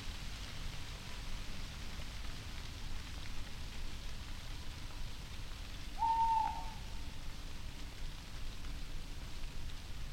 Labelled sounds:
Tawny Owl (Strix aluco)
- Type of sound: call